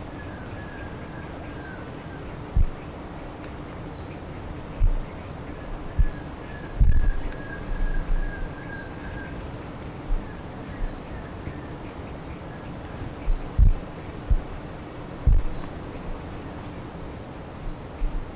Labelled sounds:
Gorgeted Wood Quail (Odontophorus strophium)